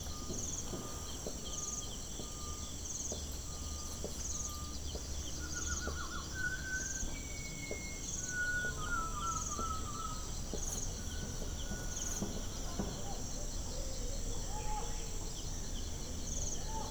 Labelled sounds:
Blue-shouldered Robin-Chat (Cossypha cyanocampter)
- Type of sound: song
- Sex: male
- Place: Yaoundé, valley between Emama and Febe village, Cameroon
- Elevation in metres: 800
- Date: 2023-10-05 17:30
- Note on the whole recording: No modification, only volume increase. Bird is in understory and midstory of a seriously degraded forest, close to habitation. I had to use playback to get positive ID on the bird, to which it responded agressively by flying low next to me. The song changed, it started mimicking different birds, but not the ones from the bird on playback. It was a pair. I had heard them here before but not well seen, they are territorial